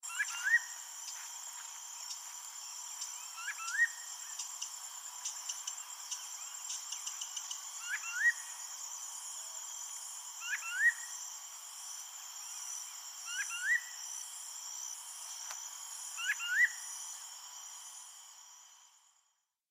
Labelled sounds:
Rufous-bellied Thrush (Turdus rufiventris)
- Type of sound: call
- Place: Reserva Ecológica de Guapi Açu (REGUA), RJ, Brazil
- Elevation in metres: 30
- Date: 2015-10-31 18:15